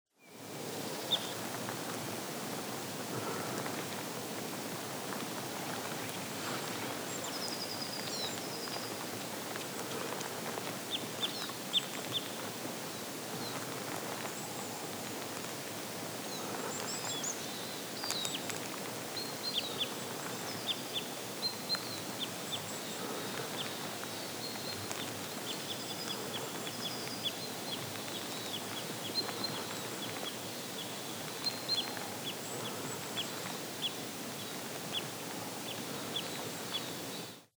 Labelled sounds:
Parrot Crossbill (Loxia pytyopsittacus)
- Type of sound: flight call
- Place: Östervåla area, Uppland, Sweden
- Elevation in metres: 50
- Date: 2012-03-03 07:15